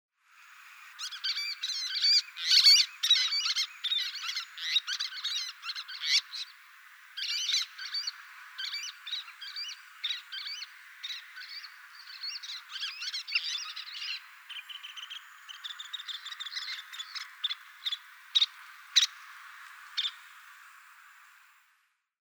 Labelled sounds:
Least Tern (Sternula antillarum)
- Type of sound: flight call
- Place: Black Point Wildlife Drive, Merritt Island NWR, Florida, United States
- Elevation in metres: 0
- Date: 2012-06-09 09:34